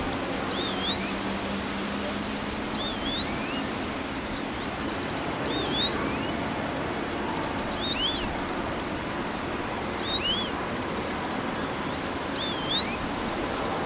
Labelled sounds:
American Goldfinch (Spinus tristis)
- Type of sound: song